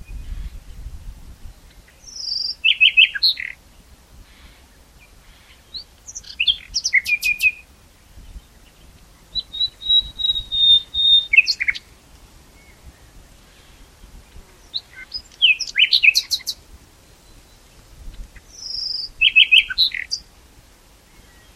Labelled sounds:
Common Nightingale (Luscinia megarhynchos)
- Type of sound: song